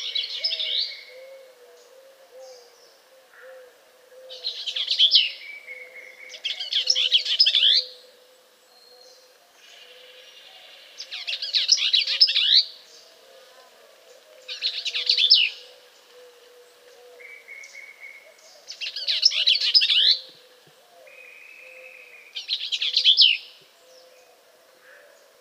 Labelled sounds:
Bell's Vireo (Vireo bellii)
- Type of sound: song